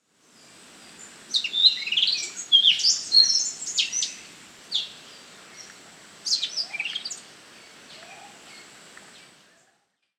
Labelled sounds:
Mountain Thornbill (Acanthiza katherina)
- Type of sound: song
- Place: Evelyn, Tablelands Regional, Queensland, Australia
- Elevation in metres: 1200
- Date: 2017-01-23 10:00